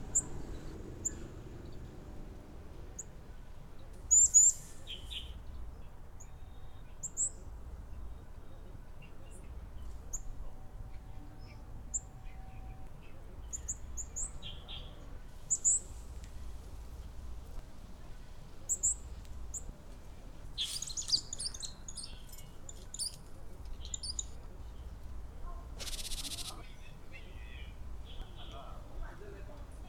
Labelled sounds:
Varied Tit (Sittiparus varius)
- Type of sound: call
- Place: Qingjian Park, Shanghai, China
- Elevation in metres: 10
- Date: 2023-12-20 12:31